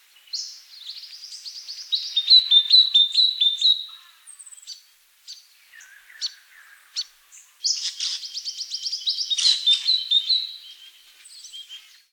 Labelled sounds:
Eastern Spinebill (Acanthorhynchus tenuirostris)
- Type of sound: call, song
- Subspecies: tenuirostris
- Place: Abercrombie Caves, New South Wales, Australia
- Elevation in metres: 600
- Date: 2017-02-26 07:00